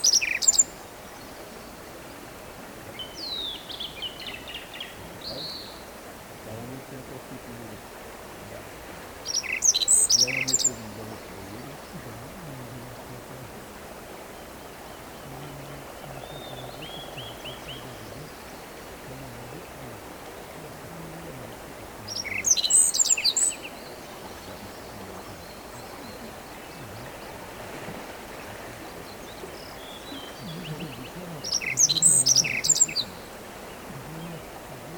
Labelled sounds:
Meadow Bunting (Emberiza cioides)
- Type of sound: song